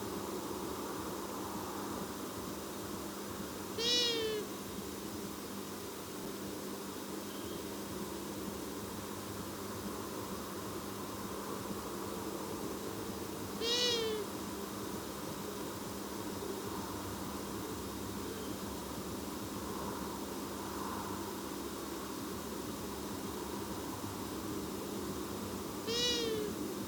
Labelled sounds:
Long-eared Owl (Asio otus)
- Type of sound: song